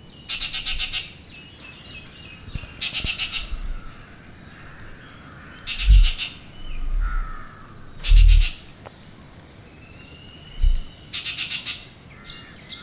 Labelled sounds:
Rufous Treepie (Dendrocitta vagabunda)
- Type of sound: call